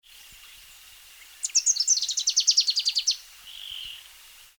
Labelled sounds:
Variable Sunbird (Cinnyris venustus)
- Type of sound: song
- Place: Mutinondo Wilderness area, Northern Province, Zambia
- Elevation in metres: 1500
- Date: 2021-05-08